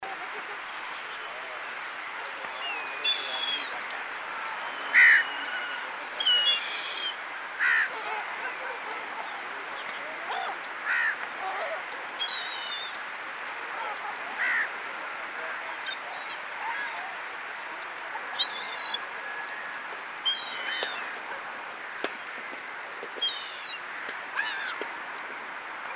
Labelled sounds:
Lesser Black-backed Gull (Larus fuscus)
- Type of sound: call
- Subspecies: heuglini
- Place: Modhva Beach, Gujarat, India
- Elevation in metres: 0
- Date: 2015-01-20 07:43